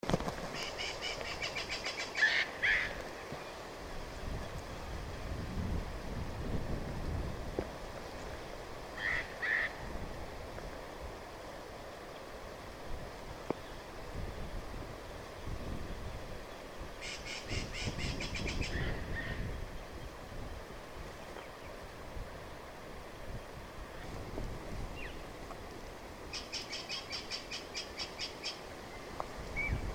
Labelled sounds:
White-streaked Honeyeater (Trichodere cockerelli)
- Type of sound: call
- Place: Tozer's Gap, Lockhart River Aboriginal Shire, Queensland, Australia
- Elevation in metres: 340
- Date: 2018-10-04 07:00